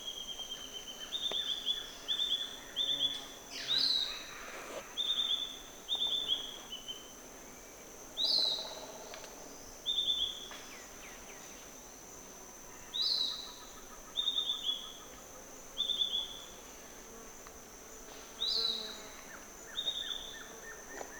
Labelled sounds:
Black-crested Antshrike (Sakesphorus canadensis)
- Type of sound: song